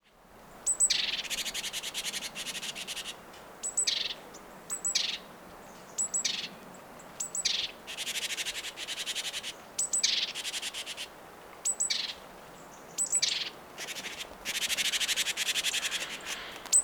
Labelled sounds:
Great Tit (Parus major)
- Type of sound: alarm call
- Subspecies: major
- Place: Montirat, Tarn, Occitanie, France
- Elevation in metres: 300
- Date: 2017-02-25 16:45